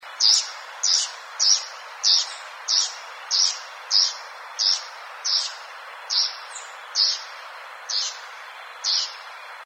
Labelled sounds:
Mountain Wren (Troglodytes solstitialis)
- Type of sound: call
- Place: Alarachi, Tarija, Bolivia
- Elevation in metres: 1850
- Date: 2004-01-09 7:29